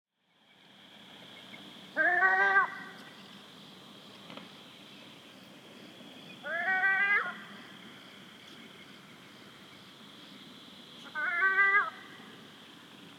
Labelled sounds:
Maned Duck (Chenonetta jubata)
- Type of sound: call
- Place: Mount Wood Homestead area, Sturt NP, New South Wales, Australia
- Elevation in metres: 130
- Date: 2020-08-27 22:30